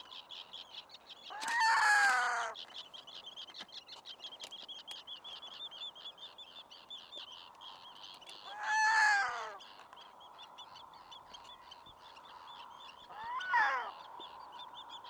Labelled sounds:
Red-throated Loon (Gavia stellata)
- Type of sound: song